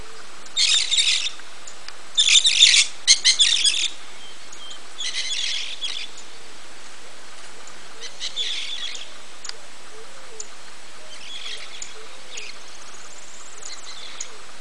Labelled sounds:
Maroon-bellied Parakeet (Pyrrhura frontalis)
- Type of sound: flight call, song
- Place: Petrolândia, Santa Catarina, Brazil
- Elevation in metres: 900
- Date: 2010-09-11 10:05